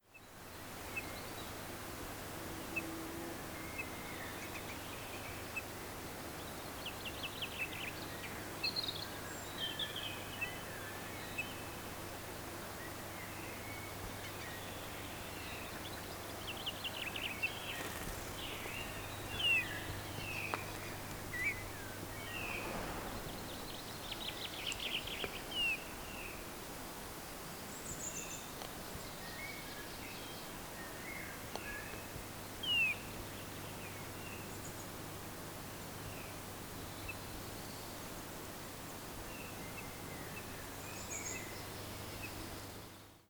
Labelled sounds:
Azores Bullfinch (Pyrrhula murina)
- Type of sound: call
- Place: Azores, Portugal
- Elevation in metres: 600
- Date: 2015-07-05 18:00